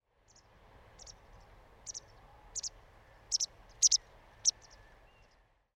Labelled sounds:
White Wagtail (Motacilla alba)
- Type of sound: call
- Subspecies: alba
- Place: Ottenby, Öland, Sweden
- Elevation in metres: 0
- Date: 2023-09-10 10:00